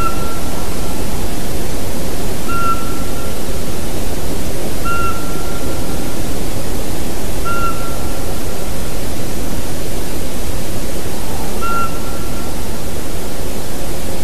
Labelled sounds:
Eurasian Pygmy Owl (Glaucidium passerinum)